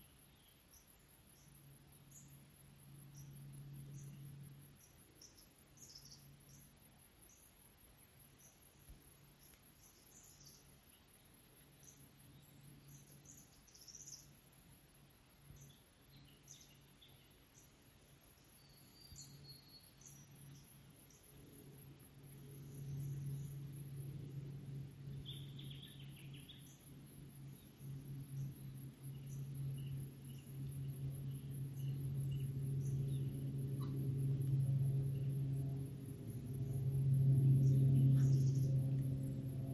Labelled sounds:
Yellow-faced Honeyeater (Caligavis chrysops)
- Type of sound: song